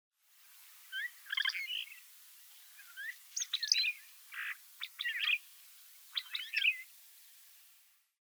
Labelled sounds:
Phainopepla (Phainopepla nitens)
- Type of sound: call, song
- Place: Clark's Dry Lake, Borrego Springs, San Diego County, California, United States
- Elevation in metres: 180
- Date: 2013-02-28 10:53